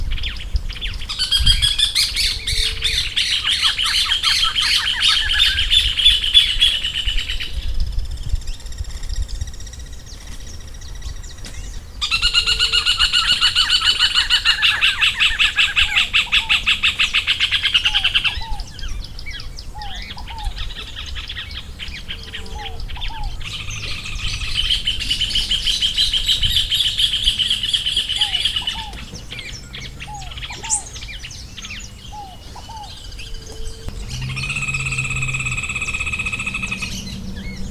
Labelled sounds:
Rufous Hornero (Furnarius rufus)
- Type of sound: duet, song
- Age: adult
- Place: Lixão de Firminópolis, State of Goiás, Brazil
- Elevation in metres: 700
- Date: 2024-02-12 7:14
- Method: in the hand